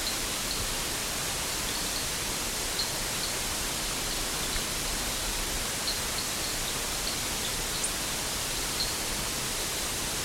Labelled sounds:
Blue-and-black Tanager (Tangara vassorii)
- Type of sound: call